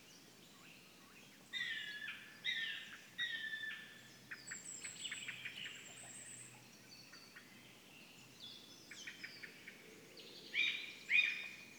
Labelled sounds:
Song Thrush (Turdus philomelos)
- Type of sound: song